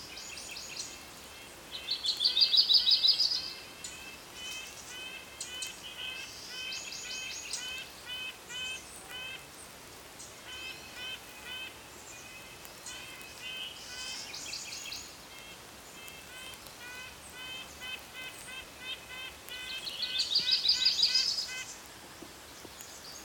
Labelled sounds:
Audubon's Warbler (Setophaga auduboni)
- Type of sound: song
- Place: Fort Worden Historical State Park (near Port Townsend), Jefferson County, Washington, United States
- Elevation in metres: 70
- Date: 2021-04-11 09:30